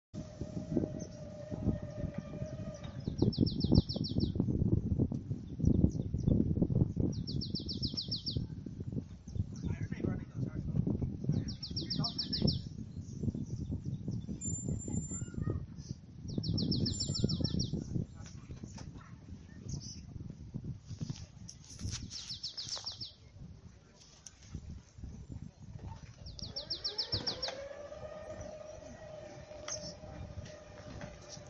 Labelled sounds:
Marsh Tit (Poecile palustris)
- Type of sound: call, song
- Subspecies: hellmayri
- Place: 朝阳公园, China
- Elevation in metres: 40
- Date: 2019-02-09 15:30
- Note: A group of Marsh Tits singing next to a main road. Poor quality with a lot of noise due to the large number of passersby